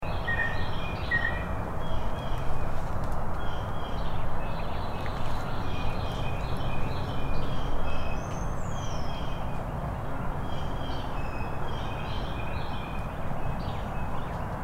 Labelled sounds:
Blue Jay (Cyanocitta cristata)
- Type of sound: call
- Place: Mill Creek Trail near Shawnee Mission Park, Lenexa, Johnson County, Kansas, United States
- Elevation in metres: 260
- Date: 2017-05-13 07:02
- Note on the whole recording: Bell calls and typical squeal calls from pair of birds in mature woodland grove near trailhead parking area